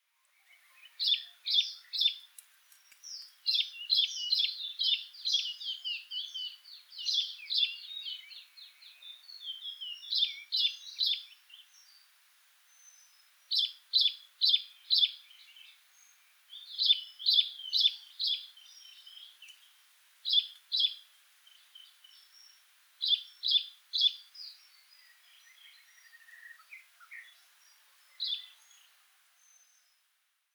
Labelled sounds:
Hill Prinia (Prinia superciliaris)
- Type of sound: song
- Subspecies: klossi
- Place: Tad Fane, Paksong KM38, Champasak, Laos
- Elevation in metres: 950
- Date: 2022-01-01 07:00